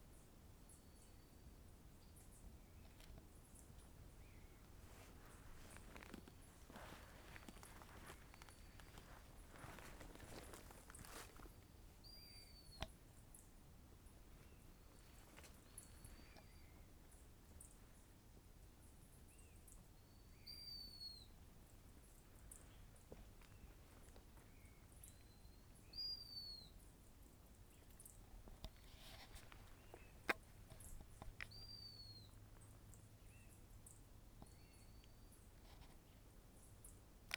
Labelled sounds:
Patagonian Tyrant (Colorhamphus parvirostris)